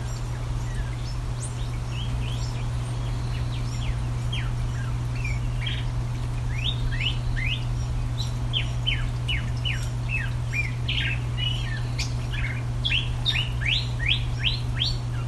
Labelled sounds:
Black-headed Grosbeak (Pheucticus melanocephalus)
- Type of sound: song